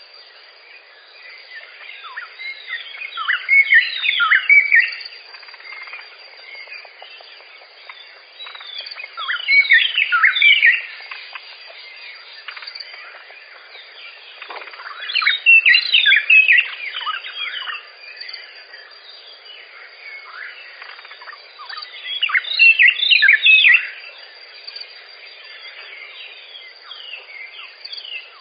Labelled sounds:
White-browed Robin-Chat (Cossypha heuglini)
- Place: Paraa, Murchinson Falls National Park, NW Uganda, Uganda
- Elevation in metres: 800
- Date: 2011-07-07 6:19